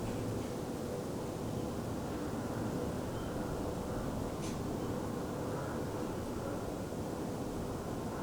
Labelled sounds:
Eurasian Oystercatcher (Haematopus ostralegus)
- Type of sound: nocturnal flight call
- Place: Moeskroen, Henegouwen, Waals Gewest, Belgium
- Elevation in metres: 30
- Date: 2020-04-20 22:10